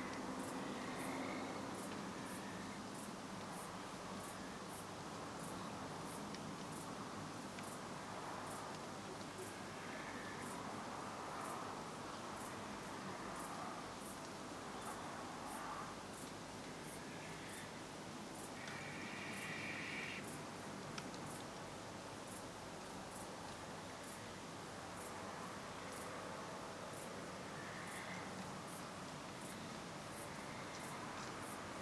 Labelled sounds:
Western Barn Owl (Tyto alba)
- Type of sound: flight call